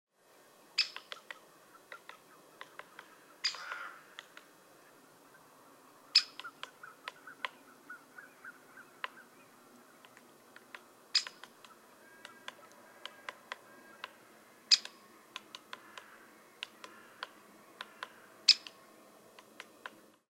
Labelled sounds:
Great Spotted Woodpecker (Dendrocopos major)
- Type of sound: call, tapping
- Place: Kalmthout, Antwerpen, Vlaanderen, Belgium
- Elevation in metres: 20
- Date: 2018-01-30 10:00